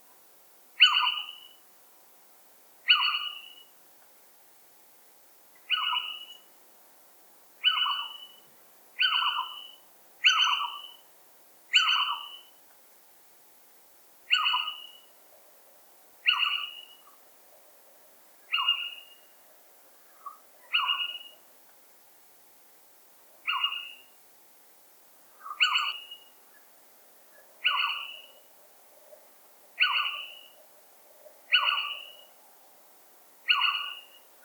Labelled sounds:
Little Owl (Athene noctua)
- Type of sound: song